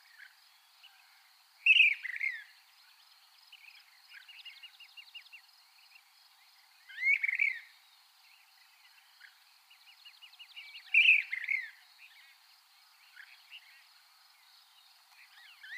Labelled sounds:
Brown-crested Flycatcher (Myiarchus tyrannulus)
- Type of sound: dawn song